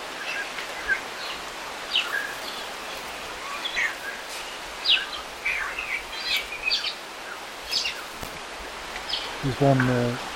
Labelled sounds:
Grey Friarbird (Philemon kisserensis)
- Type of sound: call